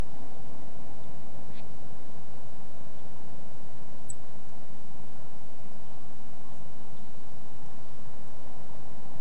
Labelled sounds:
Song Thrush (Turdus philomelos)
- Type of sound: nocturnal flight call
- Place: Ballyvoge, Cork, County Cork, Ireland
- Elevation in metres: 50
- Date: 2021-09-28 02:00